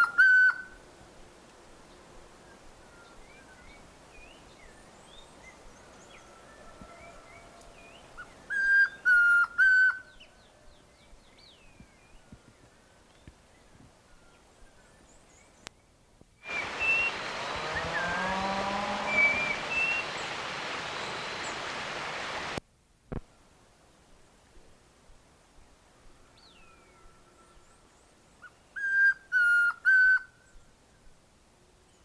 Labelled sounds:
Chestnut-crowned Antpitta (Grallaria ruficapilla)